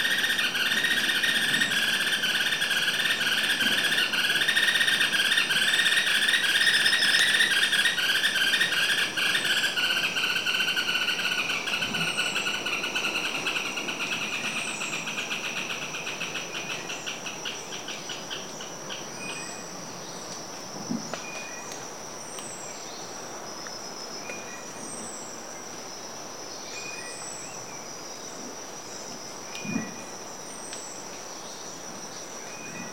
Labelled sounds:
Plain-brown Woodcreeper (Dendrocincla fuliginosa)
- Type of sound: song